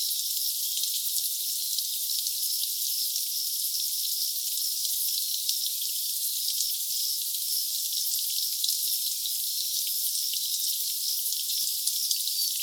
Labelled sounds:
Cinnamon Bracken Warbler (Bradypterus cinnamomeus)
- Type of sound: song